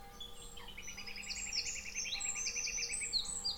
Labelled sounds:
Little Grebe (Tachybaptus ruficollis)
- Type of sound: call
- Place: Saint-Jean-le-Thomas, Manche, Normandie, France
- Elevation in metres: 0
- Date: 2020-05-17 09:00